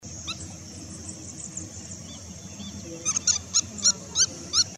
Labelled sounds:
Hudsonian Godwit (Limosa haemastica)
- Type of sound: alarm call, flight call
- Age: adult
- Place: Rio Cubatão, Cubatão, São Paulo, Brazil
- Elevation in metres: 0
- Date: 2020-10-21 08:30